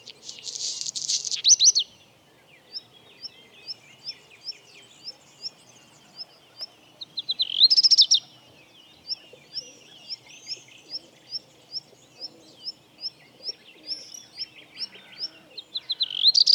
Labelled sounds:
Black Redstart (Phoenicurus ochruros)
- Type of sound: song